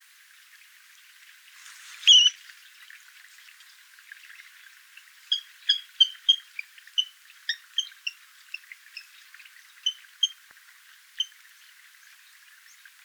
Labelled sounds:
Water Rail (Rallus aquaticus)
- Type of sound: call
- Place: Castiglione della Pescaia, Provincia di Grosseto, Toscana, Italy
- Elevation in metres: 0
- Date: 2010-11-24 16:00